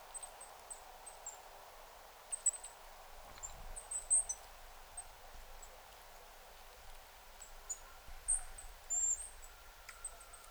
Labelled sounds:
Goldcrest (Regulus regulus)
- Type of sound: call